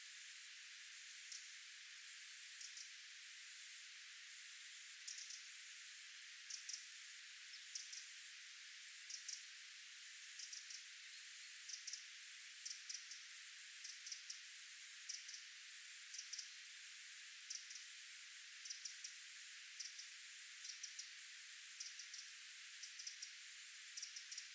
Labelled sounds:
Eurasian Wren (Troglodytes troglodytes)
- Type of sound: call
- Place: Augsburg, Siebentischwald, Siebenbrunner Quellflur (north), Germany
- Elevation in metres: 500
- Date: 2012-12-25
- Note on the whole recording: in mixed forest at a 'little heath under care' - sound was trapped ...habi: '7-que.North hl.aben'